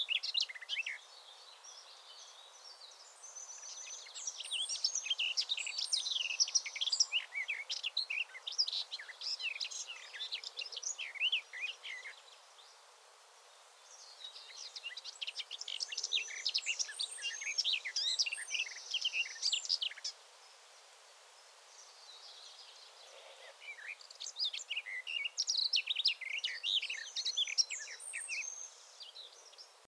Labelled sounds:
Garden Warbler (Sylvia borin)
- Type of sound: song